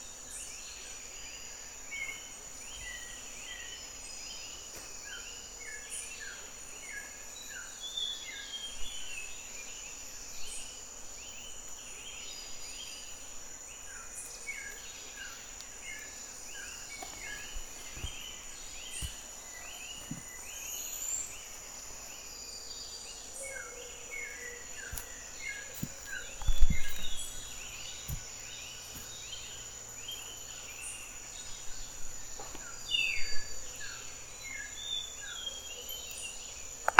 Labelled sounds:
Black-cheeked Ant Tanager (Habia atrimaxillaris)
- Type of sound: song